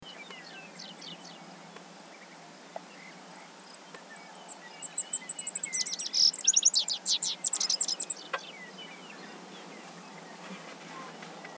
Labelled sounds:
Cassin's Sparrow (Peucaea cassinii)
- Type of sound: complex song
- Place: Co Rd 18, Las Animas, Bent County, Colorado, United States
- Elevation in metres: 1200
- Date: 2017-06-03 16:38
- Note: Individual #1; given in flight